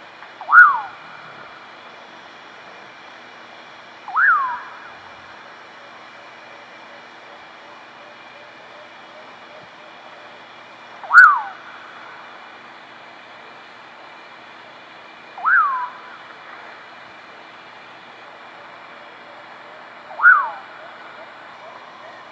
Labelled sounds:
Pauraque (Nyctidromus albicollis)
- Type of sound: song